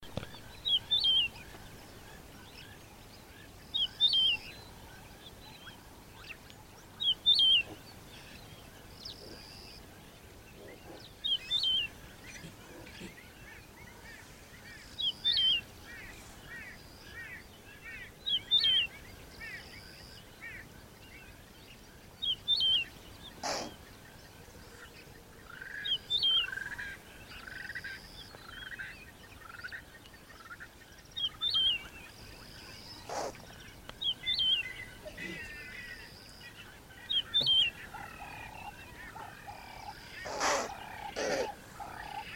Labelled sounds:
Rufous-naped Lark (Mirafra africana)
- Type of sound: song
- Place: Ol Pajeta Conservancy, Laikipia, Kenya
- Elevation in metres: 1800
- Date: 2015-05-01 18:00
- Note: Snorting of alarm call of Impalas - pride of Lions walking past